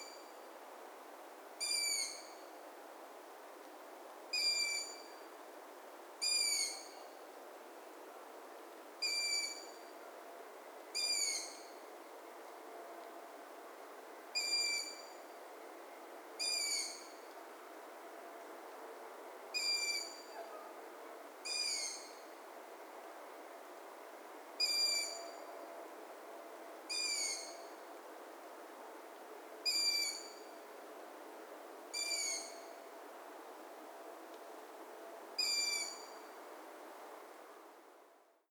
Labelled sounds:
Long-eared Owl (Asio otus)
- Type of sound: begging call